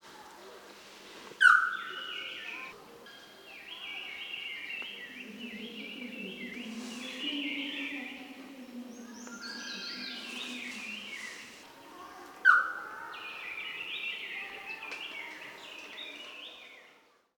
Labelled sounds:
Blue-rumped Pitta (Hydrornis soror)
- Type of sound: song
- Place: Vietnam Phong Nha-Ke Bang National Park, Bo Trach District, Quang Binh province, Vietnam
- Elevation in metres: 260
- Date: 2013-01-13 08:58